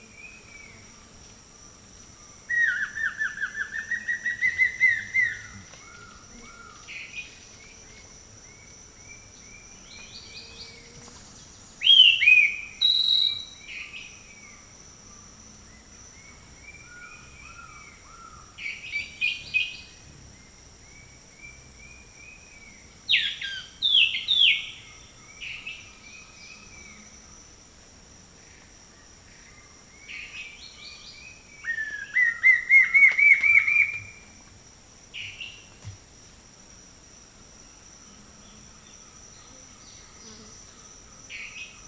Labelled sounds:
Lawrence's Thrush (Turdus lawrencii)